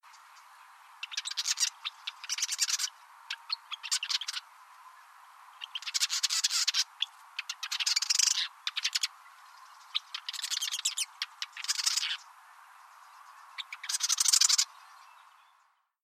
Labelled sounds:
Marsh Wren (Cistothorus palustris)
- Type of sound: song
- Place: Vendel Road, Salton Sea NWR, Brawley, Imperial County, California, United States
- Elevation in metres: -70
- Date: 2014-01-30 16:30